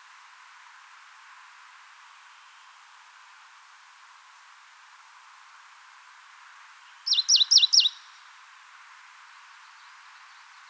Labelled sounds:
Dusky Warbler (Phylloscopus fuscatus)
- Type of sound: song